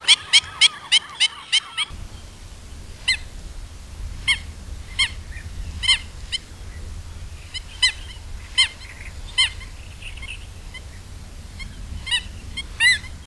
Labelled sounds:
Black-winged Stilt (Himantopus himantopus)
- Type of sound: flight call
- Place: Orbetello lagoon, Orbetello, Italy
- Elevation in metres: 0
- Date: 2005-06-07 07:00
- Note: A pair near the nest